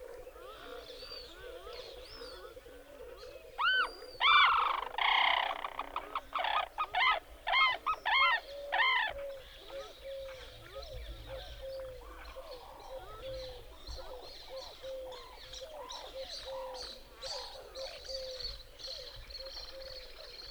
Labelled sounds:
Sarus Crane (Antigone antigone)
- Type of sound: call